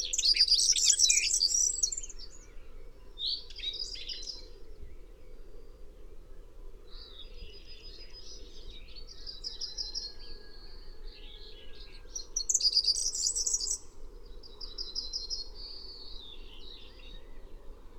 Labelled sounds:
Corn Bunting (Emberiza calandra)
- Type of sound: song